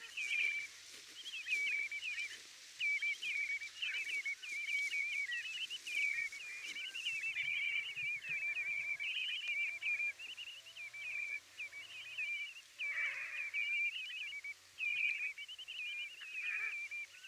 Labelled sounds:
Common Redshank (Tringa totanus)
- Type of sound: flight call
- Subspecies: eurhina
- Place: Tsagaan Burgaasanii Hüryee, Zereg, Khovd, Mongolia
- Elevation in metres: 1100
- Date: 2022-09-02 17:30